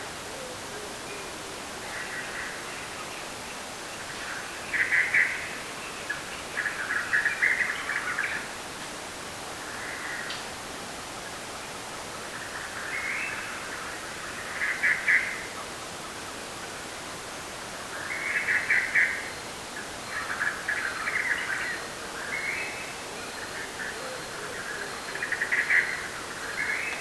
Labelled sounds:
Little Greenbul (Eurillas virens)
- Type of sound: song